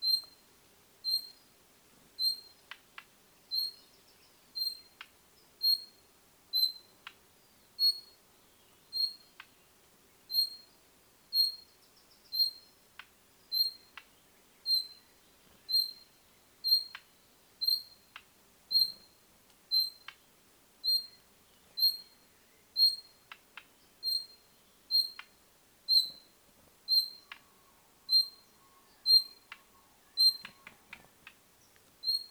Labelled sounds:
Thrush Nightingale (Luscinia luscinia)
- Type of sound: alarm call